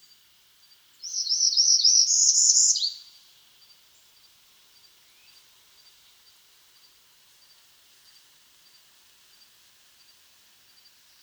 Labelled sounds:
Northern Parula (Setophaga americana)
- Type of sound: song